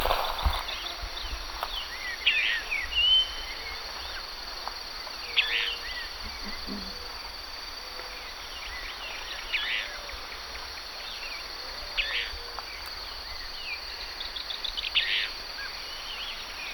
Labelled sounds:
Lesser Elaenia (Elaenia chiriquensis)
- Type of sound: song
- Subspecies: albivertex
- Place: Pucapamba (near La Balza), Chinchipe, Zamora Chinchipe, Ecuador
- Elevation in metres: 950
- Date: 2021-11-20 09:00